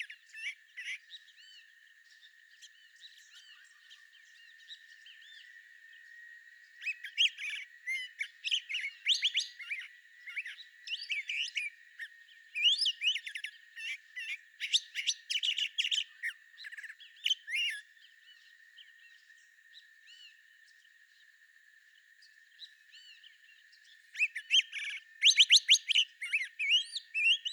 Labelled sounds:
Curve-billed Thrasher (Toxostoma curvirostre)
- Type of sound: song